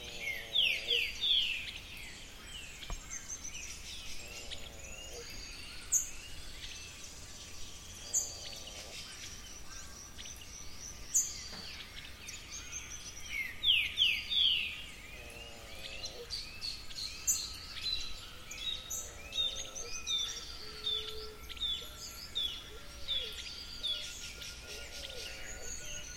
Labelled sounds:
Green-winged Saltator (Saltator similis)
- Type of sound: song
- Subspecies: similis
- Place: Itatiaia National Park, hotel Donati, Brazil
- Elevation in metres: 950
- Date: 2017-10-01 06:00